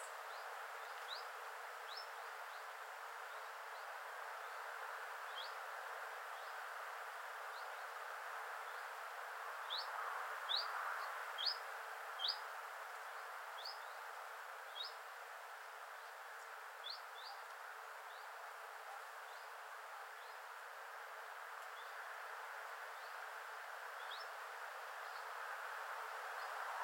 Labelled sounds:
Common Chiffchaff (Phylloscopus collybita)
- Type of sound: call